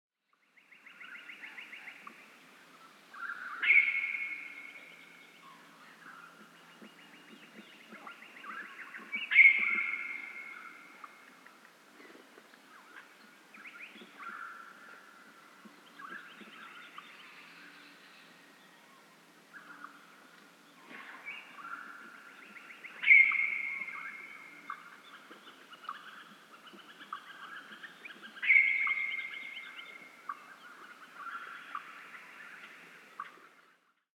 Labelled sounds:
Grey Shrikethrush (Colluricincla harmonica)
- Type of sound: call
- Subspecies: harmonica
- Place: The Pilliga, New South Wales, Australia
- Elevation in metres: 320
- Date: 2020-06-27 07:30
- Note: Short calls